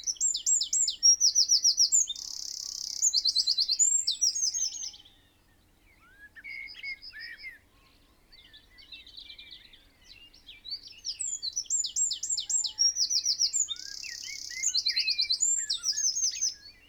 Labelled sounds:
Eurasian Wren (Troglodytes troglodytes)
- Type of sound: song